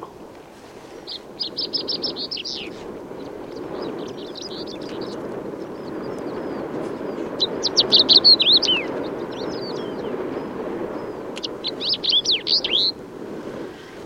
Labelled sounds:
Hume's Short-toed Lark (Calandrella acutirostris)
- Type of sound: song